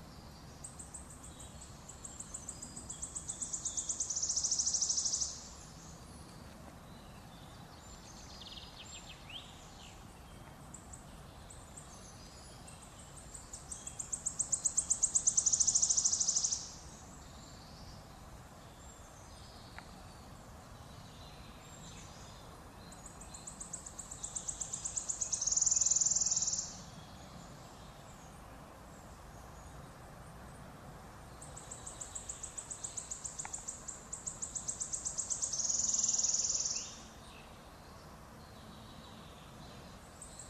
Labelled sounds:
Wood Warbler (Phylloscopus sibilatrix)